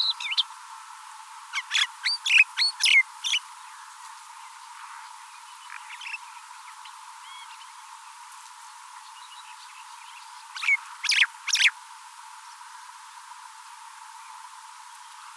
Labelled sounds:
Common Myna (Acridotheres tristis)
- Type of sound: song